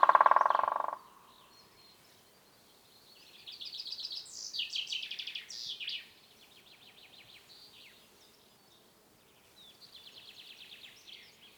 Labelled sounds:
Great Spotted Woodpecker (Dendrocopos major)
- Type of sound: drumming